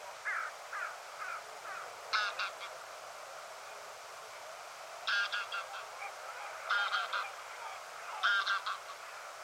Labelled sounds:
Greylag Goose (Anser anser)
- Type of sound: call, flight call
- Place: Vannavalen, Karlsøy, Troms, Norway
- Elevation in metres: 5
- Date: 2013-04-28 08:30
- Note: H4n Telinga PIP